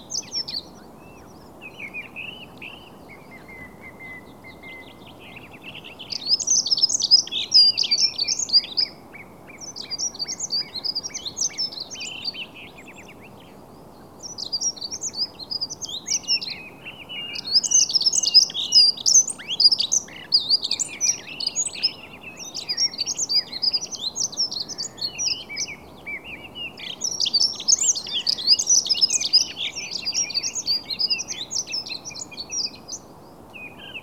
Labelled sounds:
Dunnock (Prunella modularis)
- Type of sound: song